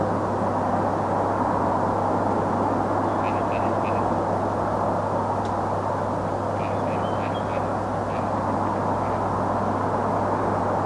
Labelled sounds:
Gadwall (Mareca strepera)
- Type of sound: nocturnal flight call
- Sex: male
- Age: adult
- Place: Stratford-on-Avon District (near Earlswood), Warwickshire, England, United Kingdom
- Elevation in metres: 140
- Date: 2022-09-11 02:40
- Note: No modifications were made to this recording which was made using a Song Meter Mini remote recorder in a suburban garden sighted between two adjacent canal feeder reservoirs. The species is irregularly recorded on the (Earlswood) reservoirs